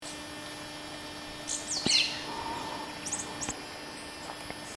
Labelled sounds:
Snowcap (Microchera albocoronata)
- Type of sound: call
- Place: Altos del Maria, Panama
- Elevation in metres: 900
- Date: 2006-09-27 10:00
- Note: A female leaving a perch, partly interrupted by a Psittacid squawk